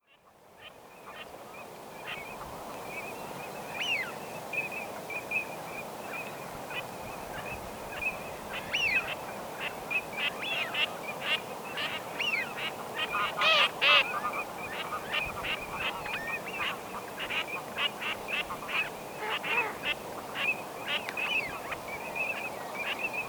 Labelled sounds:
Eurasian Wigeon (Mareca penelope)
- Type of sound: song
- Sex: male
- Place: Viikki-Vanhankaupunginlahti, Helsinki, Uusimaa, Finland
- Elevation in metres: 0
- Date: 2020-04-15 04:30
- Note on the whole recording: Shouting before sunrise